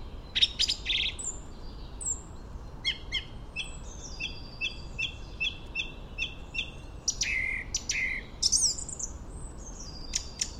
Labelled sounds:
Song Thrush (Turdus philomelos)
- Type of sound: song